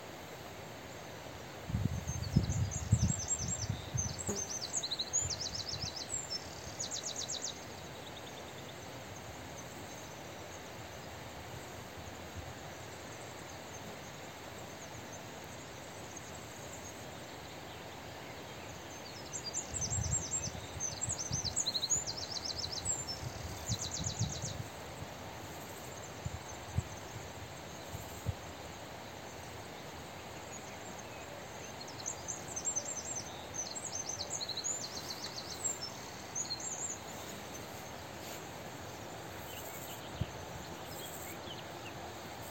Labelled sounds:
Eurasian Wren (Troglodytes troglodytes)
- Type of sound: song
- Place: Cuenca Alta del Manzanares (near Soto del Real), Madrid, Comunidad de Madrid, Spain
- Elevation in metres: 1100
- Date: 2020-06-10 13:13